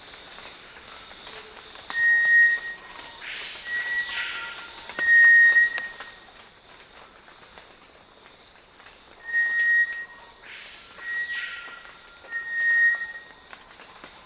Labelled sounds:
Cinereous Tinamou (Crypturellus cinereus)
- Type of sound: song
- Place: Reserva Biológica El Zafire, Leticia, Amazonas, Colombia
- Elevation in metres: 150
- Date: 2007-12-11